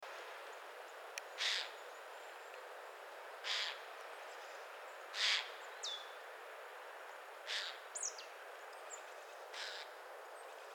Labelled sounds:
Eurasian Jay (Garrulus glandarius)
- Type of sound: call
- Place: Poland Białowieża (near Budy), Hajnówka County, Podlaskie Voivodeship, Poland
- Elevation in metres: 180
- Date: 2013-04-01 11:53